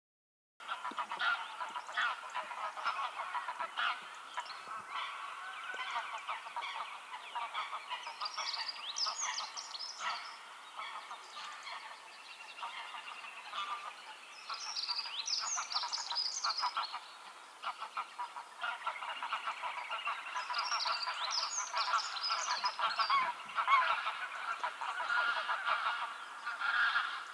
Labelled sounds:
Greylag Goose (Anser anser)
- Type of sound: flight call
- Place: Sumpf hi. Klingelbächel, near Thaining, Landsberg am Lech (near Thaining), Oberbayern, Bayern, Germany
- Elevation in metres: 650
- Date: 2022-03-26 08:29
- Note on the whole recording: a pair of Anser anser, flies around and lands between other Anser anser on a big Meadow